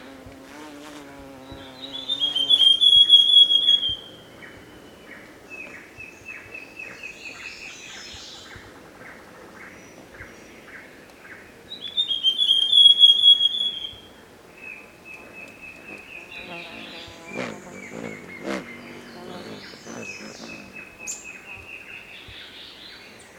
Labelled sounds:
Amazonian Grosbeak (Cyanoloxia rothschildii)
- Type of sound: song